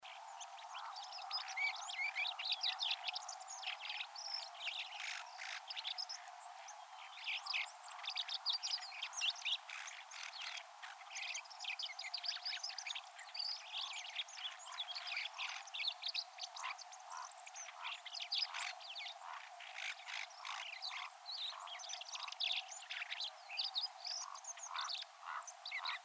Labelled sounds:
Lark Sparrow (Chondestes grammacus)
- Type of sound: song, growling song chorus
- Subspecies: strigatus
- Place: Rodeo, Hidalgo County, New Mexico, United States
- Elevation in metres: 1200
- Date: 2008-12-21 09:09